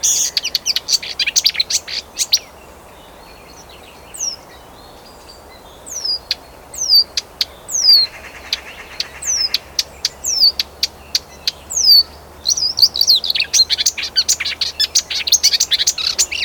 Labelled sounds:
Marsh Warbler (Acrocephalus palustris)
- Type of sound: song